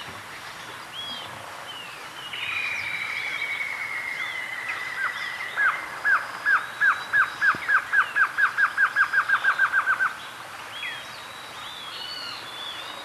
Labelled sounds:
Glossy Antshrike (Sakesphorus luctuosus)
- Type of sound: song